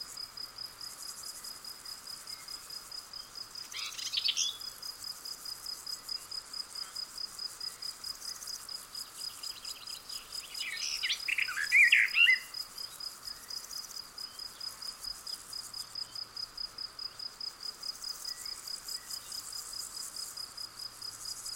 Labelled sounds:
Garden Warbler (Sylvia borin)
- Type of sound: song